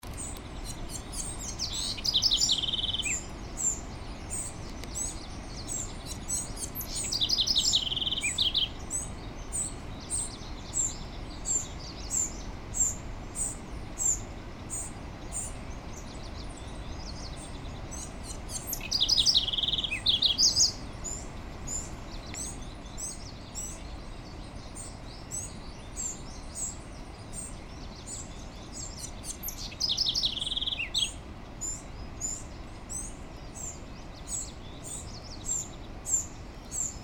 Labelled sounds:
House Wren (Troglodytes aedon)
- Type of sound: song
- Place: Concepcion, About two km from Apalla Village Junín, Peru
- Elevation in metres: 2300
- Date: 2011-01-09 08:30